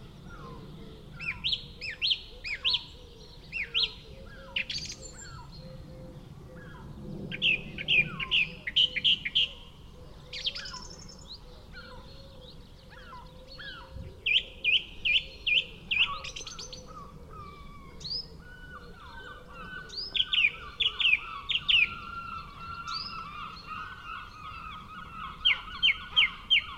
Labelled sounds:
Song Thrush (Turdus philomelos)
- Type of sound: song